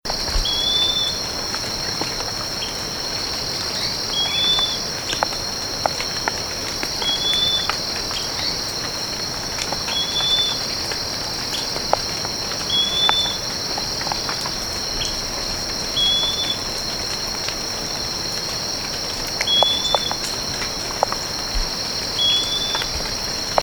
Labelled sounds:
Western Wood Pewee (Contopus sordidulus)
- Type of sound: call, song
- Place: Miguelito Pipeline Rd., Cochabamba dept., Bolivia
- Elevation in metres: 1700
- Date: 2019-03-16 06:43
- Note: for me still not clear whether it is a Western or an Eastern Pewee. I am also not sure about ID of XC460290. Who can help me?